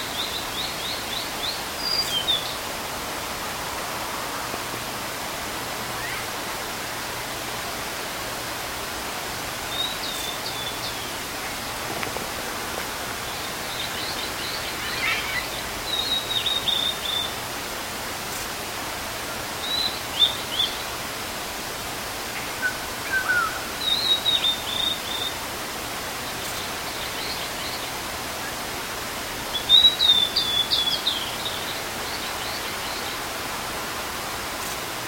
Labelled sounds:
Blue-and-white Flycatcher (Cyanoptila cyanomelana)
- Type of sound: song